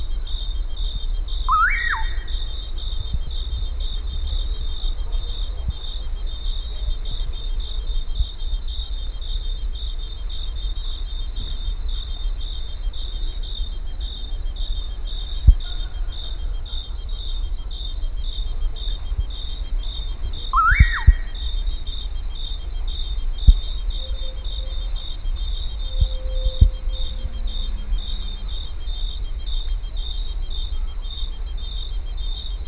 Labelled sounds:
Pauraque (Nyctidromus albicollis)
- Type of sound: song
- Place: Belo Oriente, Minas Gerais, Brazil
- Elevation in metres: 260
- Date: 2016-07-21 21:00